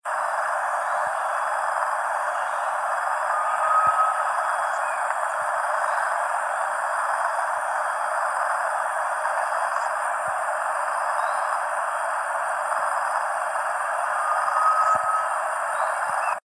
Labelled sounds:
Garnet Pitta (Erythropitta granatina)
- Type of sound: song
- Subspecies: coccinea
- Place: Ruta a Krau Forest, Pahang, Malaysia
- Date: 2013-07-02